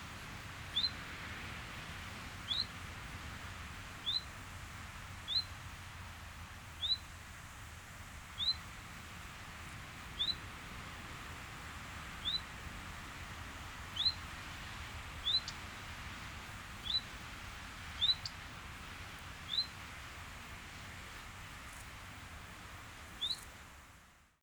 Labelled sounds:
Common Redstart (Phoenicurus phoenicurus)
- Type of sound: call